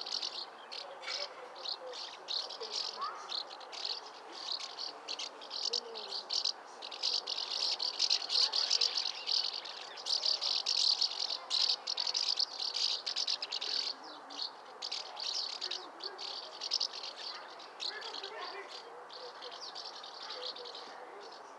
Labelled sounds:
Common House Martin (Delichon urbicum)
- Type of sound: flight call